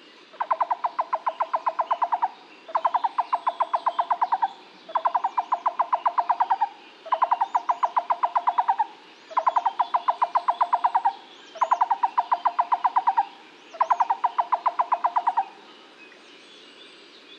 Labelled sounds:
Chinese Barbet (Psilopogon faber)
- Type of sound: song